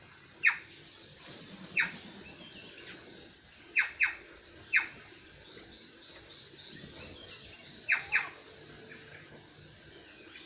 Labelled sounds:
Black-chested Jay (Cyanocorax affinis)
- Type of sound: call, song
- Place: El Valle de Antón, Coclé Province, Panama
- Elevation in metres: 600
- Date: 2020-10-25 06:41
- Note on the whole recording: The whistling at the beginning and the end was from a nearby caged Yellow-crowned Amazon (Amazona ochrocephala) which probably was reacting to the calls from the jays